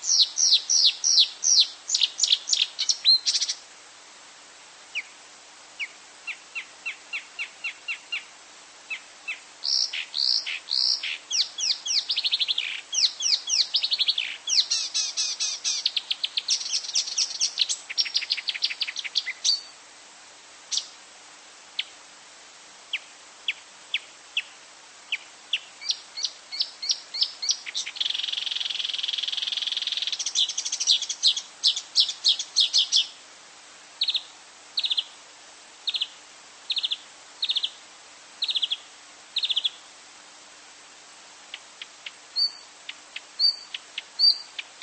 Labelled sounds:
Marsh Warbler (Acrocephalus palustris)
- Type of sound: song